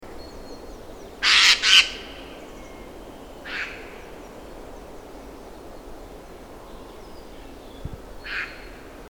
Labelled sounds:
Eurasian Jay (Garrulus glandarius)
- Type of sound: call
- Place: Lheebroekerzand, Drenthe, Netherlands
- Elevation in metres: 10
- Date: 2009-03-13